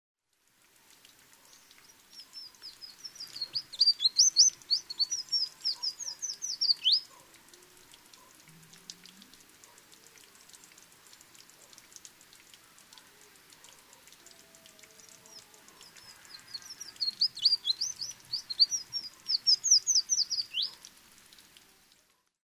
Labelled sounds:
Golden-fronted Whitestart (Myioborus ornatus)
- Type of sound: song
- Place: Parque Nacional Natural Chingaza, Cundinamarca, Colombia
- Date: 2021-11-25 07:30